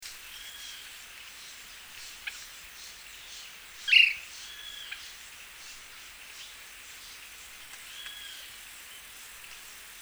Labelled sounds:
Short-crested Flycatcher (Myiarchus ferox)
- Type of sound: call
- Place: Anápolis, Paraíba do Sul, Rio de Janeiro, Brazil
- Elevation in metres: 550
- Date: 2019-03-05 12:05